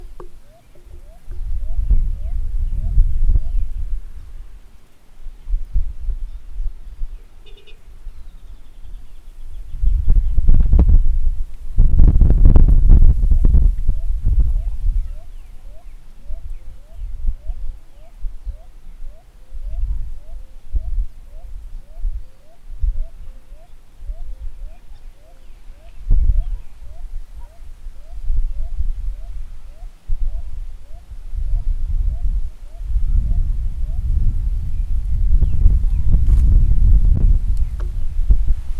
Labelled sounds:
Plain-breasted Ground Dove (Columbina minuta)
- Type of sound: song
- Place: Riohacha, La Guajira, Colombia
- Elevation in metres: 100
- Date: 2016-07-03 14:30
- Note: A single individual perched on an exposed cactus in arid scrub. Recording distance was 7 meters